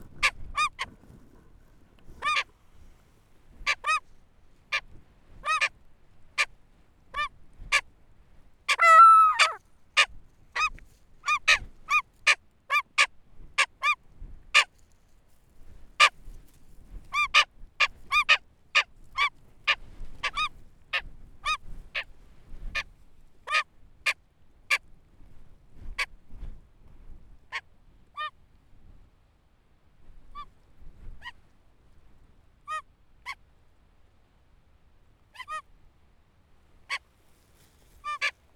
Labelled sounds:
Brown Skua (Stercorarius antarcticus)
- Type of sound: alarm call, call, flight call
- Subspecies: lonnbergi
- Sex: female, male
- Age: adult
- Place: Mayes island, France
- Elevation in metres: 20
- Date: 2022-12-19 11:00